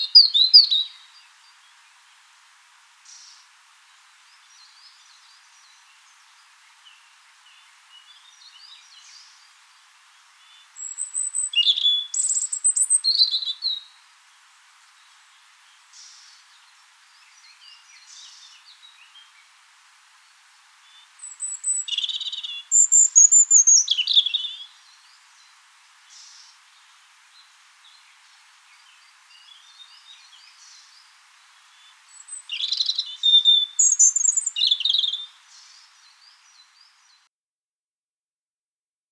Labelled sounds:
European Robin (Erithacus rubecula)
- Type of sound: song